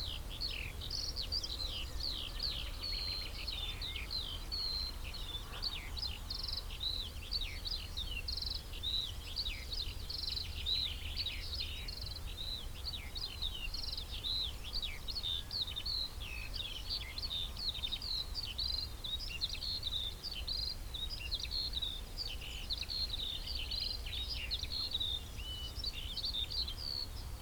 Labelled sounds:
Eurasian Skylark (Alauda arvensis)
- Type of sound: song